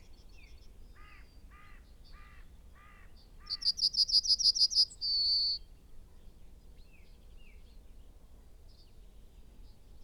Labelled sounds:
Yellowhammer (Emberiza citrinella)
- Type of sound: song